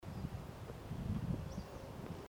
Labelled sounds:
Sulphur-bellied Flycatcher (Myiodynastes luteiventris)
- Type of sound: call
- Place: Bajo La Paz, San Ramón, Provincia de Alajuela, Costa Rica
- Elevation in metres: 1200
- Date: 2020-02-29 09:30